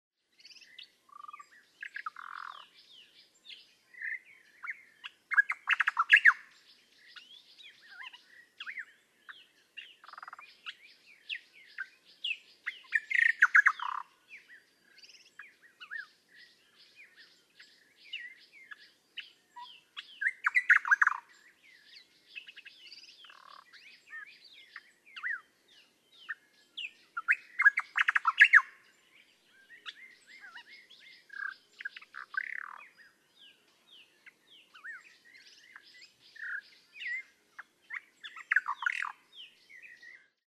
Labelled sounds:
Eastern Nicator (Nicator gularis)